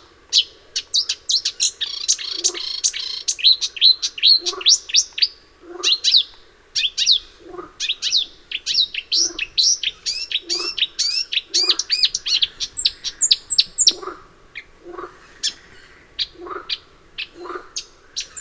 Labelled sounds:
Marsh Warbler (Acrocephalus palustris)
- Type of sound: song